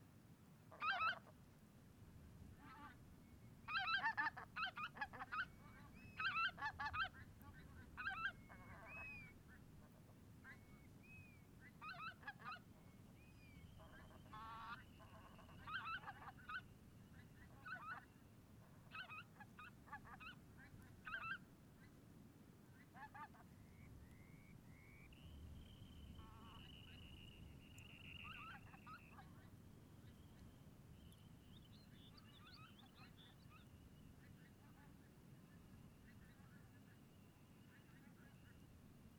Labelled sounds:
Pink-footed Goose (Anser brachyrhynchus)